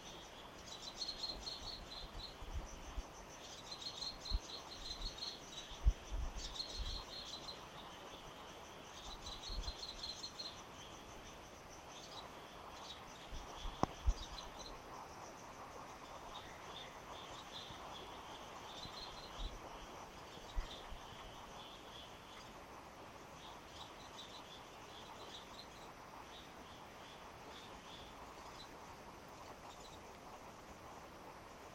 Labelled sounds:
Black-chinned Yuhina (Yuhina nigrimenta)
- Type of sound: call